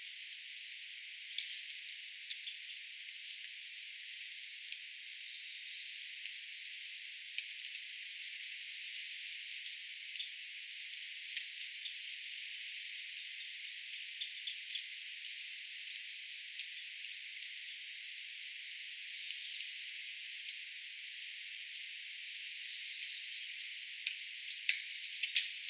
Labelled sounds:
Red Crossbill (Loxia curvirostra)
- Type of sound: song